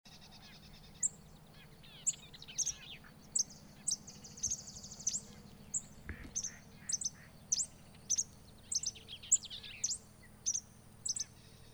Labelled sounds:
Botteri's Sparrow (Peucaea botterii)
- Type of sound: song
- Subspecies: arizonae
- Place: San Bernardino National Wildlife Refuge, Cochise County, Arizona, United States
- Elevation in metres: 1100
- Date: 2011-08-13 09:24